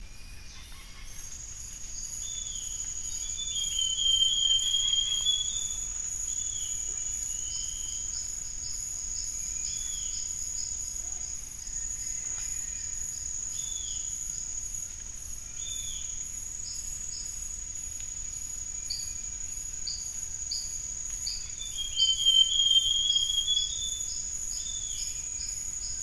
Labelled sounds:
Amazonian Grosbeak (Cyanoloxia rothschildii)